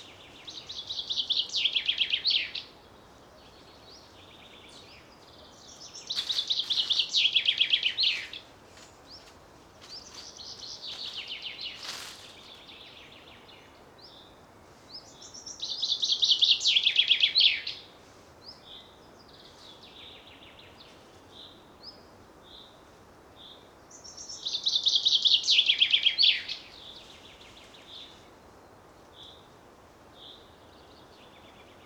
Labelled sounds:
Common Chaffinch (Fringilla coelebs)
- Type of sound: song